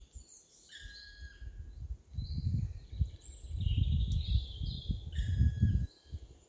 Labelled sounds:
Black Woodpecker (Dryocopus martius)
- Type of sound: call
- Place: Sila National Park, Province of Cosenza, Calabria, Italy
- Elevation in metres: 1600
- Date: 2022-05-21 15:20